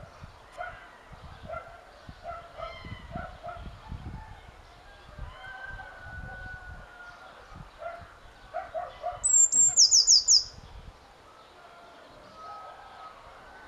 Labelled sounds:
Eurasian Blue Tit (Cyanistes caeruleus)
- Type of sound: call
- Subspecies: caeruleus
- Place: Toky, Pidvolochys'kyi district, Ternopil's'ka oblast, Ukraine
- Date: 2017-03-13 11:04